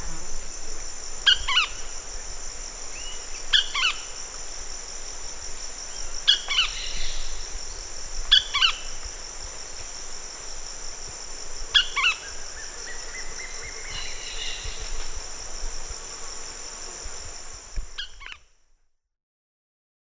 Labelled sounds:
Ruddy Spinetail (Synallaxis rutilans)
- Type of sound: song